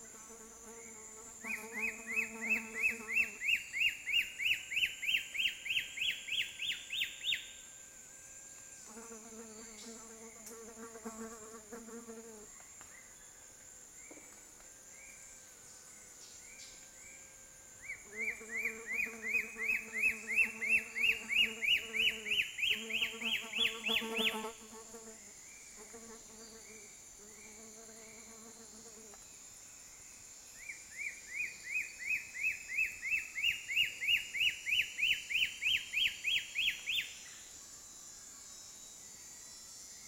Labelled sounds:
Wing-banded Antbird (Myrmornis torquata)
- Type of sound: song